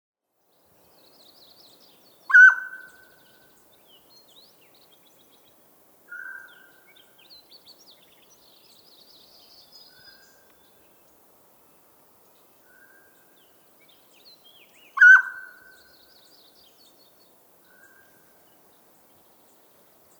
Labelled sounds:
Mountain Quail (Oreortyx pictus)
- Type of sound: song
- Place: Ellis Rd, Amador County, California, United States
- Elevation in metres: 1900
- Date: 2022-05-18 05:45